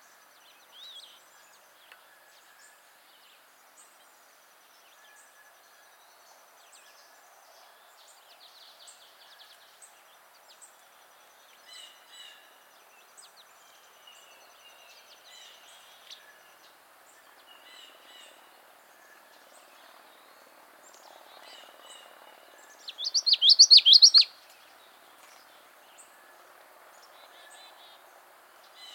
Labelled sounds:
Common Yellowthroat (Geothlypis trichas)
- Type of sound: song